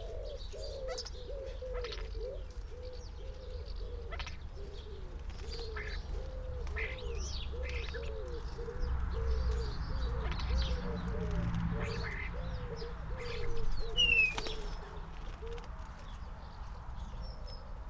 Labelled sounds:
Common Starling (Sturnus vulgaris)